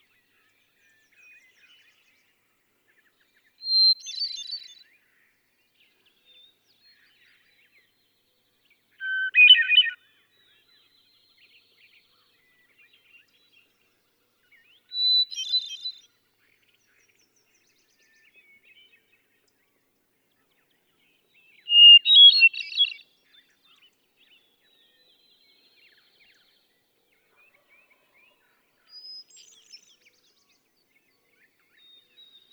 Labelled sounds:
Hermit Thrush (Catharus guttatus)
- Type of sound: song